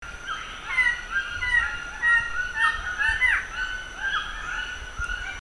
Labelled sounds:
Mouse-colored Antshrike (Thamnophilus murinus)
- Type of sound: song
- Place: Cerros del Sira, Peru
- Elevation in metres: 750
- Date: 2010-07-22 07:45